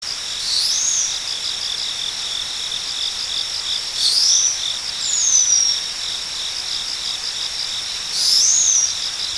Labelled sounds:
Taiwan Whistling Thrush (Myophonus insularis)
- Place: Alibang, Yangmingshan National Park, New Taipei City, Taiwan
- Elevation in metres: 250
- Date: 2011-10-10 06:26